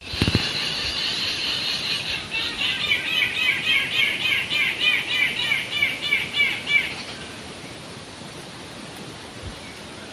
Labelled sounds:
Hinde's Babbler (Turdoides hindei)
- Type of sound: call
- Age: adult
- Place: Wajee Nature park, Mukurwe-Ini, Nyeri County, Kenya
- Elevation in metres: 1800
- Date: 2023-01-13 13:45
- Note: several birds responding to playback